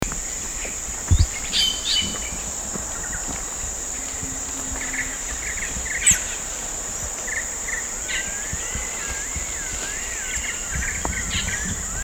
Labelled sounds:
Asian Glossy Starling (Aplonis panayensis)
- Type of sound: flight call
- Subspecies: strigata
- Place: Kinabatangan District (near Kinabatangan), Bahagian Sandakan, Sabah, Malaysia
- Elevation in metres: 20
- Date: 2022-05-31 06:30